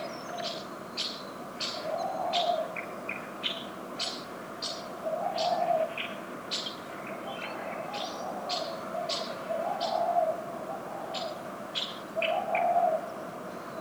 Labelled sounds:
Pale Thrush (Turdus pallidus)